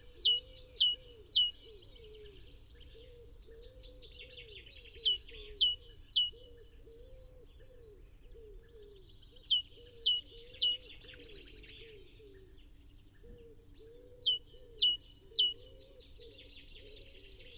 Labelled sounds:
Great Tit (Parus major)
- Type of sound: song